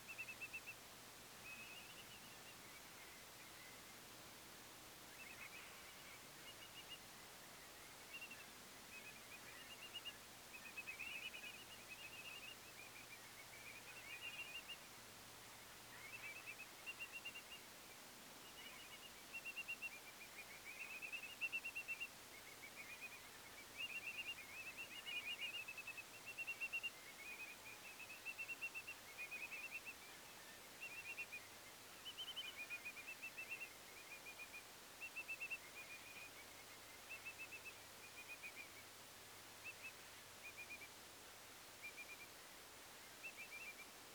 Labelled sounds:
Eurasian Whimbrel (Numenius phaeopus)
- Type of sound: nocturnal flight call
- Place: Saint-Cyr, Vienne, Nouvelle-Aquitaine, France
- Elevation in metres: 130
- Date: 2018-08-21 06:00
- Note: Nocturnal migrants